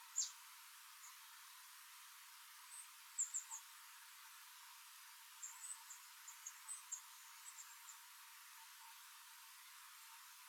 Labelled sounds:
Marsh Tit (Poecile palustris)
- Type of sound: call